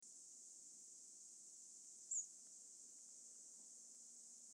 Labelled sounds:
Olive-backed Pipit (Anthus hodgsoni)
- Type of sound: flight call
- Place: Sint Philipsland, Tholen, Zeeland, Netherlands
- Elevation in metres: 0
- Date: 2019-10-07 10:56